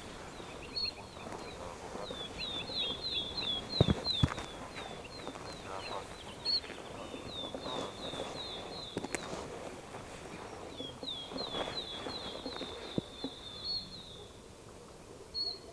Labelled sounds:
Common Chiffchaff (Phylloscopus collybita)
- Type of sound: call